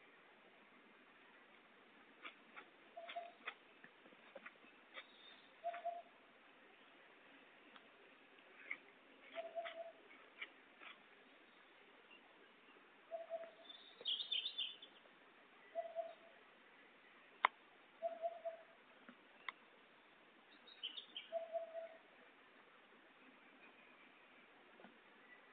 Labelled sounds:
Eurasian Hoopoe (Upupa epops)
- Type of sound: call